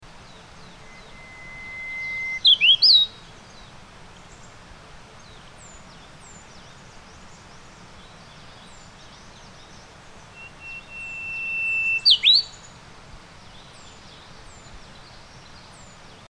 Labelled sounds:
Brown-flanked Bush Warbler (Horornis fortipes)
- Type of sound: song
- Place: Foping Nature Reserve, Qinling Mountains, Shaanxi, China
- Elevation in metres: 1650
- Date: 2012-05-23 11:00
- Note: Different bird to XC109971